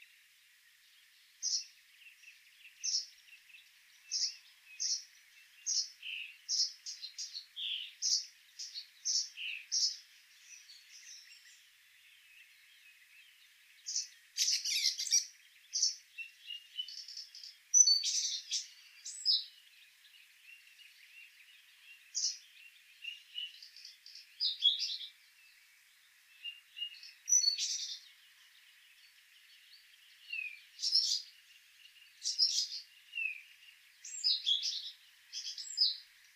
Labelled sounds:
Blyth's Reed Warbler (Acrocephalus dumetorum)
- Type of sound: song